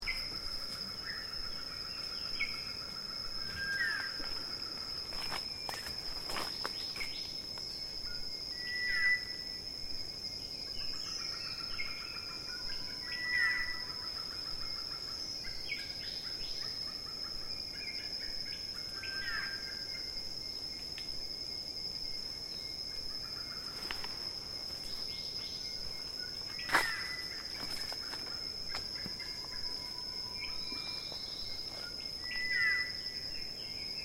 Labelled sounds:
Brown Illadopsis (Illadopsis fulvescens)
- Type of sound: song
- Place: Mbam et Djerem National Park, WCS research station for Chimpanzee studies, main camp, Cameroon
- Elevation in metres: 750
- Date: 2019-03-04 09:00